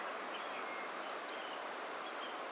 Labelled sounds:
Common Sandpiper (Actitis hypoleucos)
- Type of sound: call, flight call, nocturnal flight call
- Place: Knott End-on-Sea, Fylde, Lancashire, England, United Kingdom
- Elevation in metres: 0
- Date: 2020-04-06 22:36